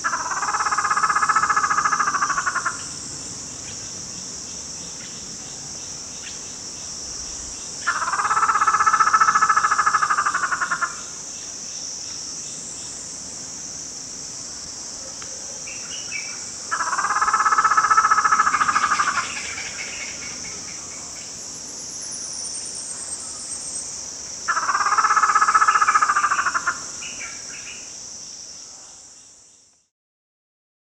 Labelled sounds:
Germain's Peacock-Pheasant (Polyplectron germaini)
- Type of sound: song